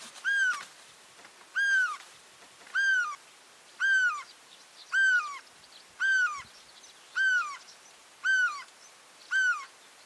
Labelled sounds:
Great Spotted Cuckoo (Clamator glandarius)
- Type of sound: call
- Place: Cradock, Stormberg District, Eastern Cape, South Africa
- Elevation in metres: 1100
- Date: 2017-10-07 16:30
- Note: Bird calling the single note advertising call from an Acacia tree in Acacia woodland in Spring